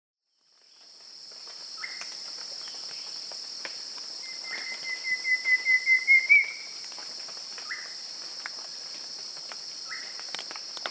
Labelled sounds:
Speckle-breasted Antpitta (Cryptopezus nattereri)
- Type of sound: song
- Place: Fazenda montes claros, Sao Jose dos Campos, state of Sao Paulo, Brazil
- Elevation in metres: 700
- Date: 2013-03-03 07:30